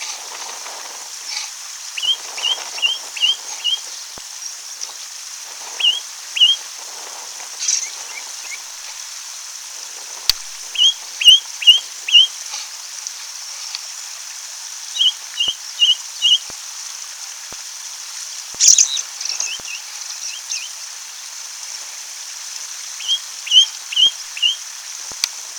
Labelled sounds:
Ring Ouzel (Turdus torquatus)
- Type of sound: song